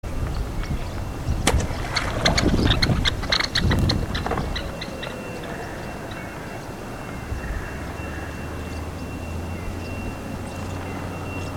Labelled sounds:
Red-necked Phalarope (Phalaropus lobatus)
- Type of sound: call, flight call
- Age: adult
- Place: Khonuu, Momskiy Natsional'nyy Ulus, Respublika Sakha (Yakutiya), Russian Federation
- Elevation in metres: 200
- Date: 2018-07-12 14:00